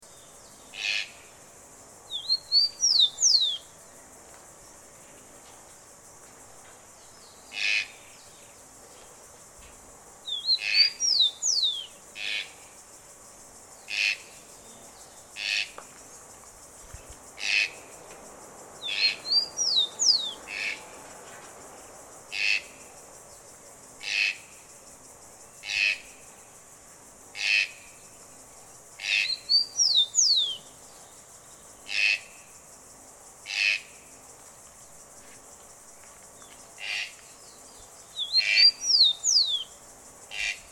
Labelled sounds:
Green-billed Toucan (Ramphastos dicolorus)
- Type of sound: song
- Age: adult
- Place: PN Iguacu, Parana state, Brazil
- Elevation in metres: 220
- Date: 2020-02-15 09:45